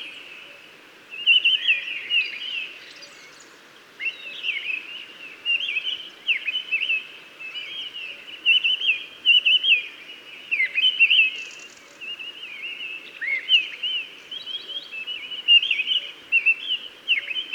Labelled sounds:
Mistle Thrush (Turdus viscivorus)